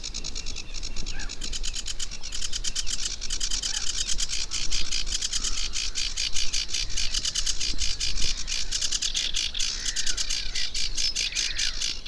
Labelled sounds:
Sedge Warbler (Acrocephalus schoenobaenus)
- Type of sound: song
- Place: Parey, Brandenburg, Germany
- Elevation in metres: 20
- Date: 2017-04-29 05:00
- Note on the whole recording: Two birds confronting each other. One bird with a liking for Common Greenshanks 0:11 and 0:33, the other favours Western Yellow Wagtails 0:48, 0:56, 1:06 (for example)